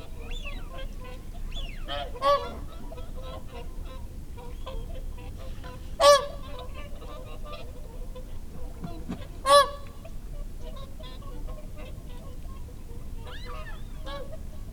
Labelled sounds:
Whooper Swan (Cygnus cygnus)